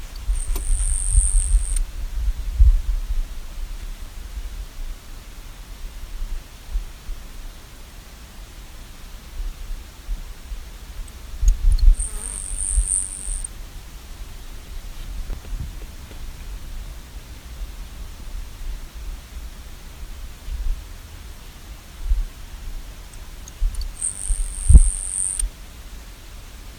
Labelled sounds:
Grasshopper Sparrow (Ammodramus savannarum)
- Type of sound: song
- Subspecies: perpallidus
- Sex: male
- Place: Bonito Prairie, Rt. 71 south of Rt. 70 and east of East Bonito Prairie Tank, White Mountain Apache Reservation, Apache County, Arizona, United States
- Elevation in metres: 1800
- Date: 2017-07-23 08:30